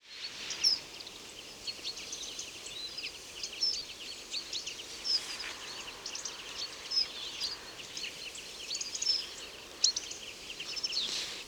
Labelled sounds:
Lapland Longspur (Calcarius lapponicus)
- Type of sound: flight call
- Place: Héliport CROSS Gris Nez (near Audinghen), Pas-de-Calais, Hauts-de-France, France
- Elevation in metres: 50
- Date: 2021-10-17 09:00